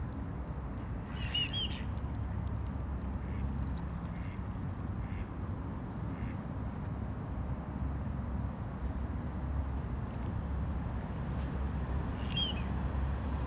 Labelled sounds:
Mallard (Anas platyrhynchos)
- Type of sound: call
- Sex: male
- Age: adult
- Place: Poynton Park, United Kingdom
- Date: 2024-01-08 09:30
- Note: 'Whistle' calls and some quiet quacks from group of males accompanied by single female